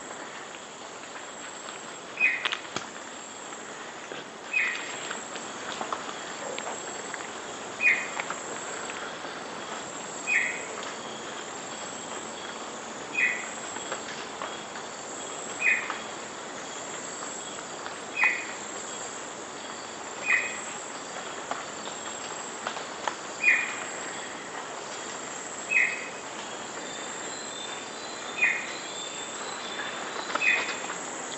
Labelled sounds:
Dagua Thrush (Turdus daguae)
- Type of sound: call
- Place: Playa de Oro, Esmeraldas Province, Ecuador
- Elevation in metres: 160
- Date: 2013-01-10 12:20
- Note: In mature forest, probably primary. Came in to playback of this call and showed well